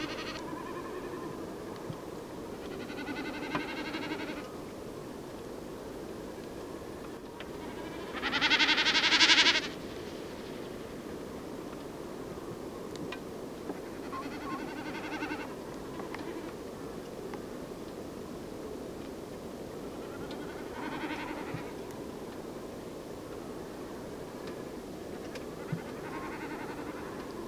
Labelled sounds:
Common Snipe (Gallinago gallinago)
- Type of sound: drumming, flight call
- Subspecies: gallinago
- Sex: male
- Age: adult
- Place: Lochindorb, Badenoch and Strathspey, Highland, Scotland, United Kingdom
- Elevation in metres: 300
- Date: 2023-03-28 05:53
- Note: a drumming Snipe on territory